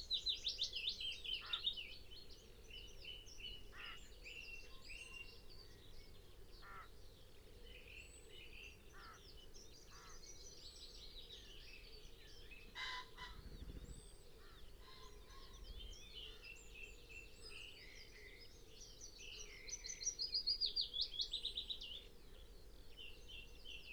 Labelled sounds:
Willow Warbler (Phylloscopus trochilus)
- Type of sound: song